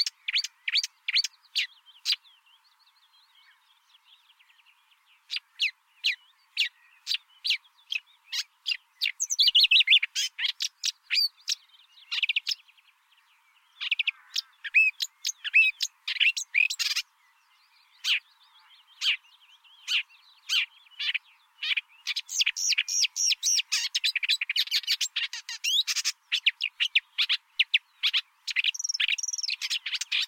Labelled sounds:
Marsh Warbler (Acrocephalus palustris)
- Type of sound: song